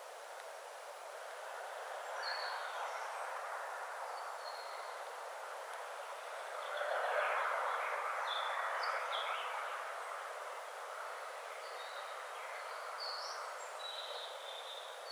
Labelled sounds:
Common Chaffinch (Fringilla coelebs)